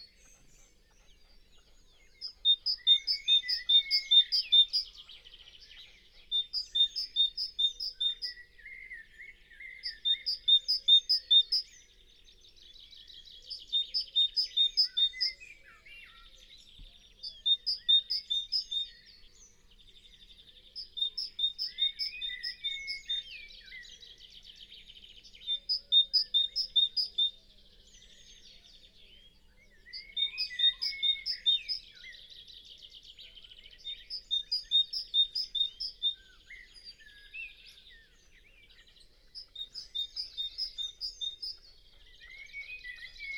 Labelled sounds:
Great Tit (Parus major)
- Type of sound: song